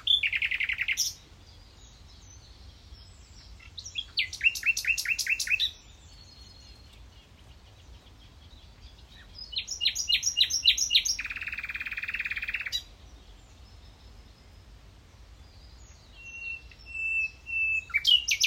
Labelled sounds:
Common Nightingale (Luscinia megarhynchos)
- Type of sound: song